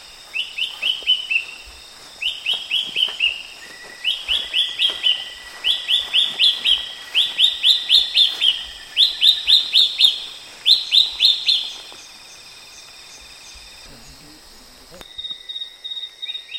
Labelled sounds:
Philippine Hawk-Cuckoo (Hierococcyx pectoralis)
- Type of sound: song